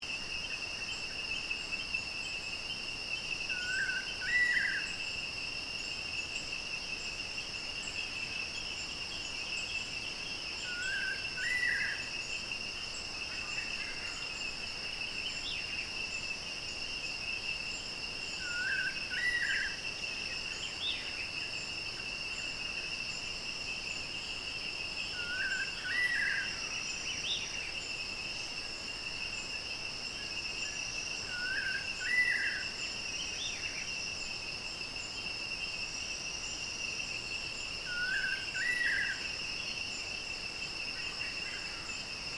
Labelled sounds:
Western Bearded Greenbul (Criniger barbatus)
- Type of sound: song
- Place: Cavalla Forest, Grand Gedeh, Liberia
- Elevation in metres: 250
- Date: 2013-02-10 06:55
- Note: WAV file available